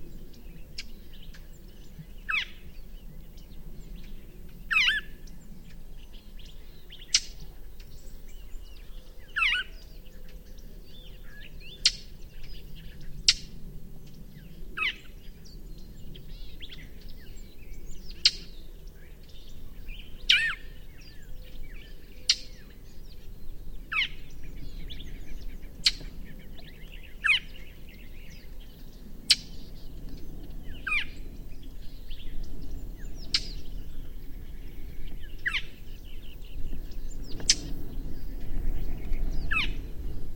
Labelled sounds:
Long-billed Thrasher (Toxostoma longirostre)
- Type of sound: call